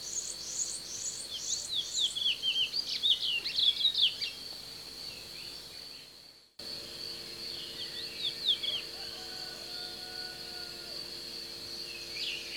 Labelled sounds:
Chestnut-bellied Seed Finch (Sporophila angolensis)
- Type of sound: song